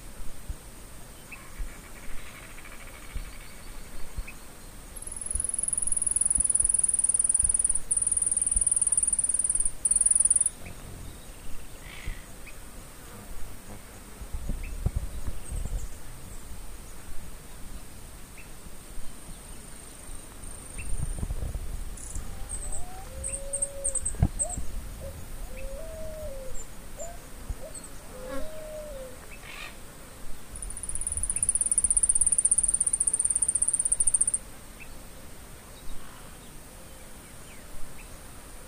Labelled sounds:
Gilded Sapphire (Hylocharis chrysura)
- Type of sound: song